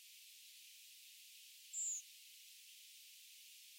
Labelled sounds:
Redwing (Turdus iliacus)
- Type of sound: nocturnal flight call
- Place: Tombeek Kerkstraat (near Overijse), Vlaams-Brabant, Vlaanderen, Belgium
- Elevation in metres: 50
- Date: 2020-11-09 23:00